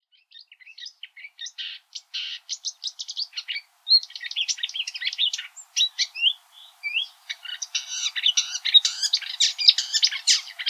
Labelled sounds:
Marsh Warbler (Acrocephalus palustris)
- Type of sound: song
- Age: adult
- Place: Moqhaka Local Municipality, Northern Free State, Free State, South Africa
- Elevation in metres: 1300
- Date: 2021-03-05 06:00
- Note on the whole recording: Long recording of bird singing from thick riverine vegetation along Vaal River